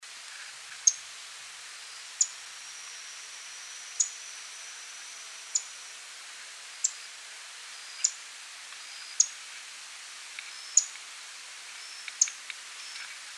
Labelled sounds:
Tropical Parula (Setophaga pitiayumi)
- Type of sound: call
- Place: Achira, Samaipata, Santa Cruz, Bolivia
- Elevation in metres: 1830
- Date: 2021-02-19 13:40